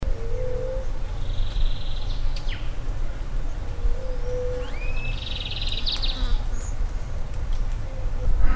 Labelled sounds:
Lesson's Seedeater (Sporophila bouvronides)
- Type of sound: call
- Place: Albania (Guajira), Colombia
- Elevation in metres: 400
- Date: 2005-06-15 08:00